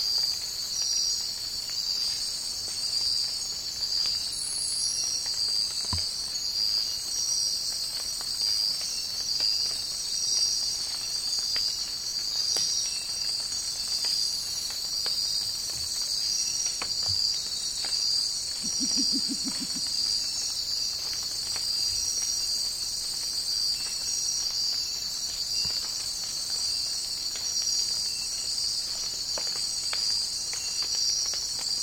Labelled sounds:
Spectacled Owl (Pulsatrix perspicillata)